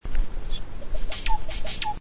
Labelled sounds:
Dusky-green Oropendola (Psarocolius atrovirens)
- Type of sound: song
- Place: sandillani, bolivia, Bolivia
- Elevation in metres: 2100
- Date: 2011-10-19 17:00
- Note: Choro Trek, Sandillani (Yungas)